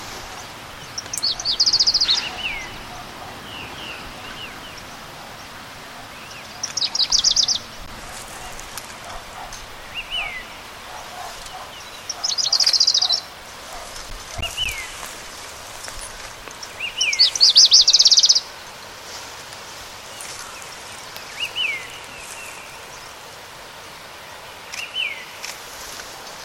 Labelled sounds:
Yellow-streaked Warbler (Phylloscopus armandii)
- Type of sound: song
- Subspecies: perplexus
- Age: adult
- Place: Baxi, Sichuan, China
- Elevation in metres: 3600
- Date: 2016-05-31 10:30